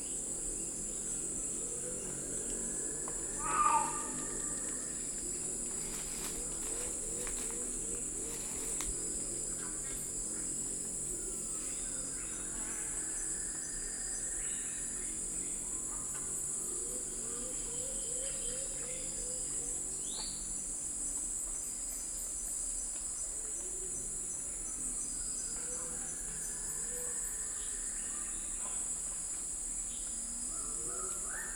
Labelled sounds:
Trumpet Manucode (Phonygammus keraudrenii)
- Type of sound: call